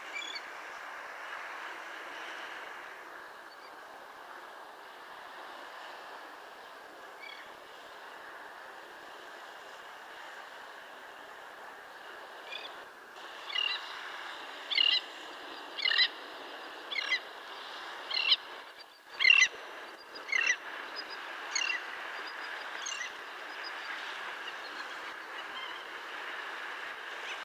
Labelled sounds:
Royal Tern (Thalasseus maximus)
- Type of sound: call